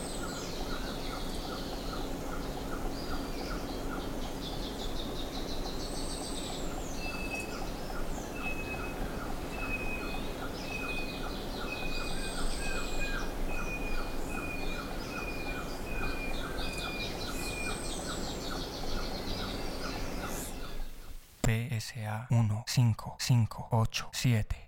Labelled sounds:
Andean Guan (Penelope montagnii)
- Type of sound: call